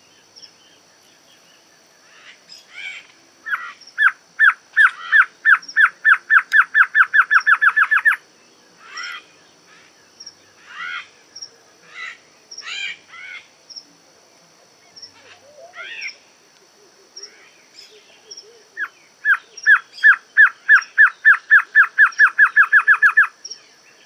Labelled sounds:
Glossy Antshrike (Sakesphorus luctuosus)
- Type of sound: song